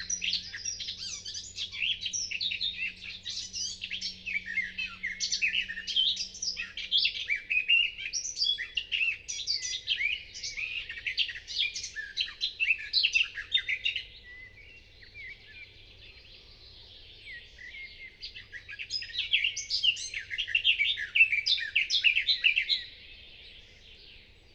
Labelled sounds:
Garden Warbler (Sylvia borin)
- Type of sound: song